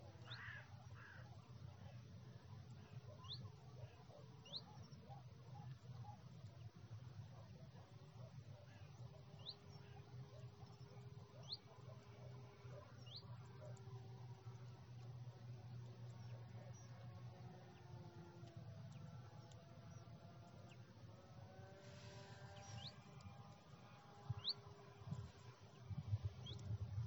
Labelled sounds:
Common Chiffchaff (Phylloscopus collybita)
- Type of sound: call
- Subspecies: collybita
- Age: adult
- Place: Parco del Meisin (near Torino), Città Metropolitana di Torino, Piemonte, Italy
- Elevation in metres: 220
- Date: 2021-10-18 10:30